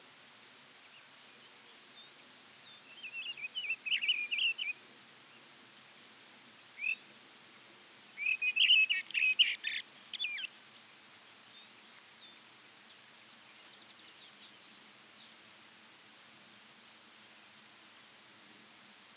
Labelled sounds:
Mistle Thrush (Turdus viscivorus)
- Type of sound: song
- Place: Arrondissement de Carpentras (near Bédoin), Vaucluse, Provence-Alpes-Côte d'Azur, France
- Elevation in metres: 1800
- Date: 2022-05-01 07:30